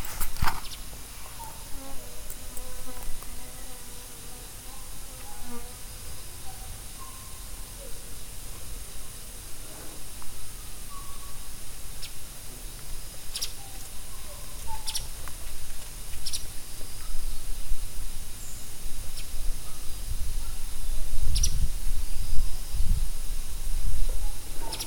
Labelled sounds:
Streaked Spiderhunter (Arachnothera magna)
- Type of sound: call